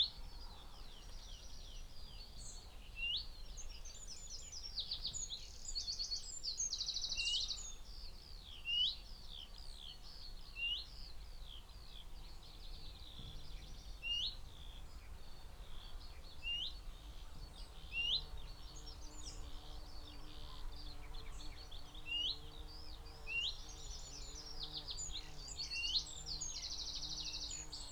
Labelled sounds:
Willow Warbler (Phylloscopus trochilus)